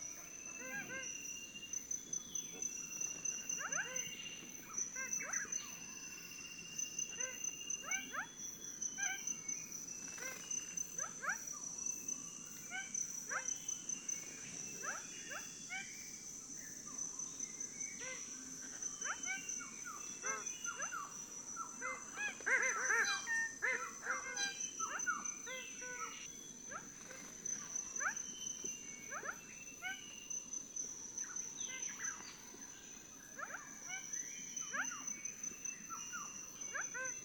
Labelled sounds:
Red Bird-of-paradise (Paradisaea rubra)
- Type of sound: song